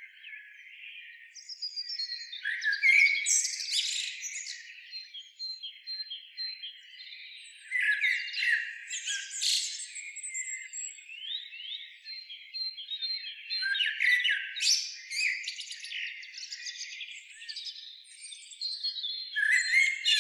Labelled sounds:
Common Blackbird (Turdus merula)
- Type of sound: song